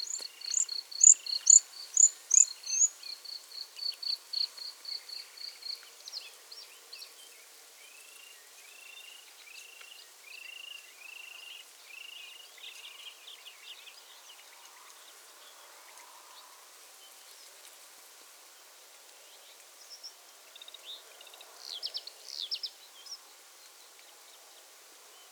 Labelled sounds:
Bluethroat (Luscinia svecica)
- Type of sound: song